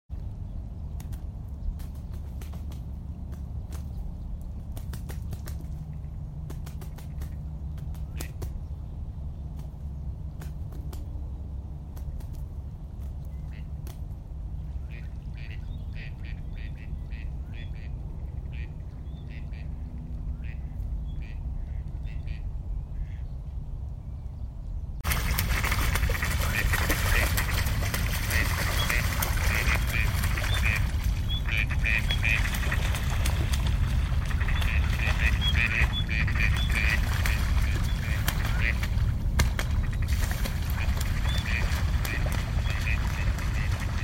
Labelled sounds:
Gadwall (Mareca strepera)
- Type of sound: call
- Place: Seattle, King County, Washington, United States
- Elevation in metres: 10
- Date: 2020-04-10 08:30